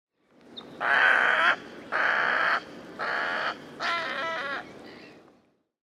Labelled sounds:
White-faced Heron (Egretta novaehollandiae)
- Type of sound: call
- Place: Royal National Park, New South Wales, Australia
- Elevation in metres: 100
- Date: 2013-07-02 13:30